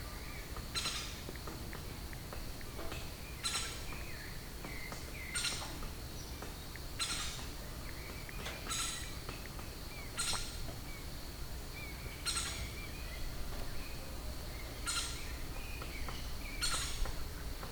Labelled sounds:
Crimson-crested Woodpecker (Campephilus melanoleucos)
- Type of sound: call, song
- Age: adult
- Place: Condomínio Mansões do Araguaia - Nova Crixás, Goiás, Brazil
- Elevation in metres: 240
- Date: 2023-10-15 6:48
- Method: in the hand